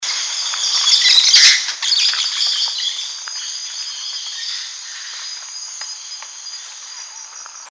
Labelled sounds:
Rose-faced Parrot (Pyrilia pulchra)
- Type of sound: flight call
- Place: Rio Canandé Reserve, Esmeraldas, Ecuador
- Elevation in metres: 350
- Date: 2004-10-19 07:30
- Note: Small flock flying very fast